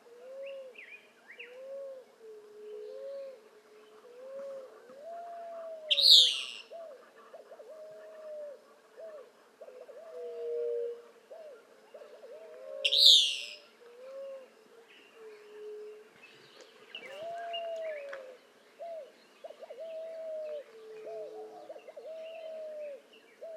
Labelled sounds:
Red-billed Pigeon (Patagioenas flavirostris)
- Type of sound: song